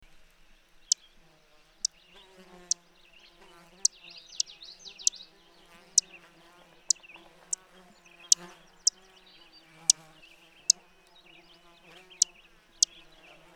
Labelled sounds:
LeConte's Sparrow (Ammospiza leconteii)
- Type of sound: call
- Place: Browns Lake, Beltrami Island State Forest, Lake of the Woods Co., Minnesota, United States
- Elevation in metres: 380
- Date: 2012-06-07 10:30
- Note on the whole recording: natural vocalizations; 'chip' calls from the same bird as in XC144022